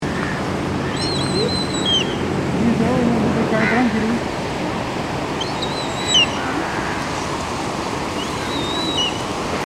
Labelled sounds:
Caspian Tern (Hydroprogne caspia)
- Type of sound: begging call, call
- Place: Salalah, Dhofar Governorate, Oman
- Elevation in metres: 0
- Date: 2018-11-19 16:00